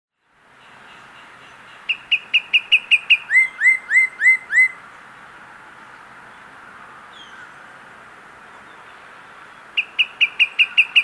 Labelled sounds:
Northern Cardinal (Cardinalis cardinalis)
- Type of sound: song
- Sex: male
- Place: Lori Wilson Park, Cocoa Beach, Brevard County, Florida, United States
- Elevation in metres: 0
- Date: 2018-04-10 8:06